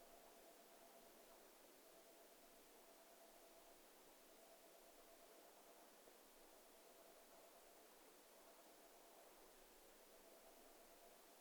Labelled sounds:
Boreal Owl (Aegolius funereus)